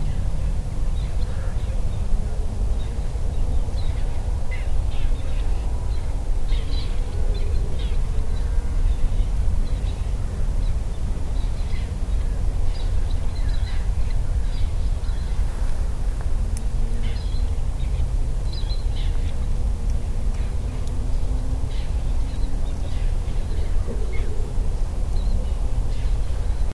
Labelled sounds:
Grey Partridge (Perdix perdix)
- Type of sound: call